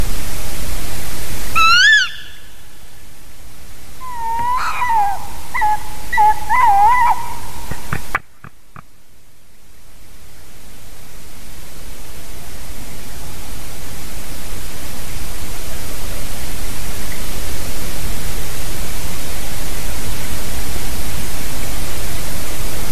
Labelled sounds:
Tawny Owl (Strix aluco)
- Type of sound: call
- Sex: female
- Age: adult
- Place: Vecpils pagasts, Durbe Municipality, Latvia
- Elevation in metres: 70
- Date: 2020-04-21 02:06
- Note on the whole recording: The recording is made from a nest camera set up on the top of a 25-m tall spruce at a white-tailed eagle's nest. The recording is not manipulated in any way. The forest around the nest is mixed forest with both broad-leaved and coniferous trees, with a wetland left after a beaver dam. The voice of the (female) tawny owl comes from very short distance to the nest. After the owl called the female eagle (sitting on two chicks 1 and 2 days old) gives warning calls. A few seconds later the owl calls at a slightly longer distance from the nest. None of the birds were seen because it was a pitch-black moonless night. The female eagle has been disturbed in many nights both last year and this year by a quiet visitor who has come on wings (no climbing sounds). Usually these visits have begun with a loud bang when the female has hit the nest with her wings. The bang has been immediately followed by her warning calls. Nothing else has been heard. This was the first time that the visitor made voices. Not only corvids mob eagles, also owls sometimes do it!